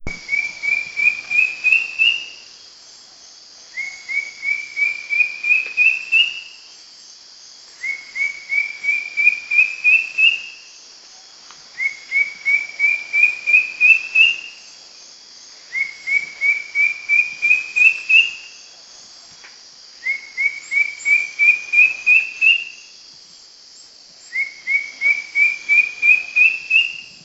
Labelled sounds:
Philippine Drongo-Cuckoo (Surniculus velutinus)
- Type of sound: song
- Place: Lake Danao, Leyte, Eastern Visayas, Philippines
- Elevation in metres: 700
- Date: 2011-09-15 07:00